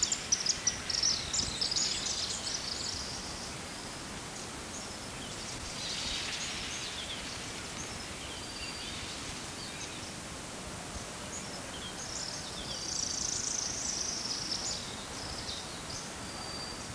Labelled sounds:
Silver-backed Needletail (Hirundapus cochinchinensis)
- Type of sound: flight call, including wingbeats
- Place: Alishan National Forest Recreation Area, Chiayi County, Taiwan Province, Taiwan
- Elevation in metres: 2400
- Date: 1983-04-12 13:30
- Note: Several birds flying over forest